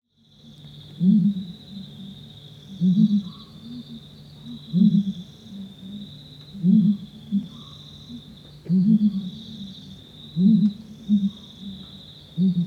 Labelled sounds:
Southern Ground Hornbill (Bucorvus leadbeateri)
- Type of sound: song
- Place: Manyeleti Game Reserve, South Africa
- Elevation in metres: 360
- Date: 2023-08-31 05:00